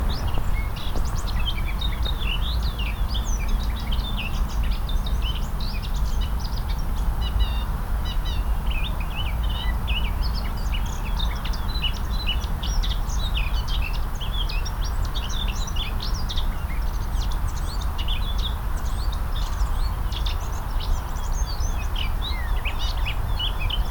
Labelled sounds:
Garden Warbler (Sylvia borin)
- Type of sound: song
- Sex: male
- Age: adult
- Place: Riserva naturale provinciale Inghiaie, Provincia autonoma di Trento, Trentino-Alto Adige, Italy
- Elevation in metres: 460
- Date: 2023-04-16 10:15